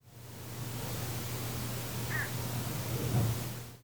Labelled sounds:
Little Bittern (Ixobrychus minutus)
- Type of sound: nocturnal flight call
- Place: Acquapendente, Province of Viterbo, Lazio, Italy
- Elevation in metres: 400
- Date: 2023-05-11 22:30
- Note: Nocturnal call. Countryside, h. 22:30